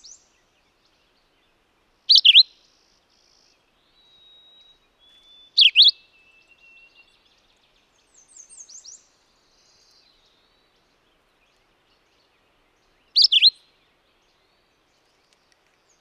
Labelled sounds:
Philadelphia Vireo (Vireo philadelphicus)
- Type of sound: song